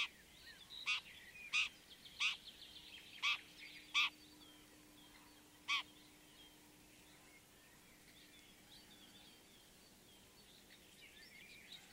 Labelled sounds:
Red-backed Shrike (Lanius collurio)